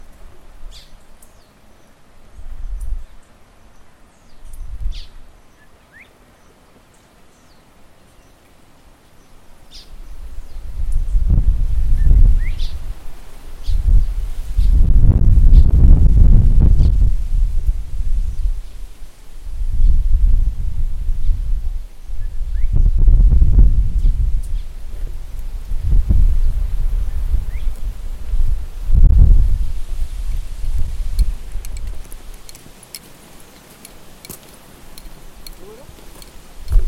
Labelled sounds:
Crested Bobwhite (Colinus cristatus)
- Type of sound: song
- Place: Distracción, La Guajira, Colombia
- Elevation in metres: 500
- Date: 2016-06-30 16:30
- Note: Several individuals on forest ground (only one is vocalizing here). Recording distance was aprox 8 meters